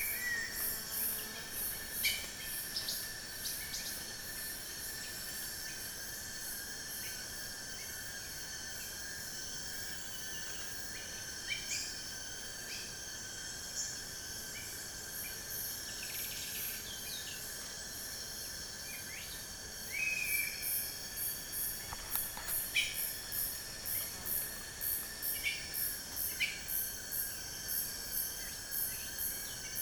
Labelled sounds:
Magnificent Sunbird (Aethopyga magnifica)
- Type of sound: call